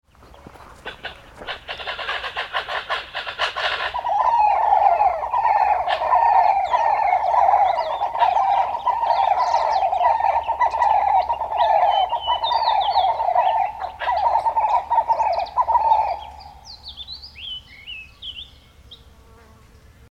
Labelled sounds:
Ross's Turaco (Tauraco rossae)
- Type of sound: duet, song
- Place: North Swaka Forest Reserve, Mkushi, Central Province, Zambia
- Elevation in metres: 1200
- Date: 2023-09-03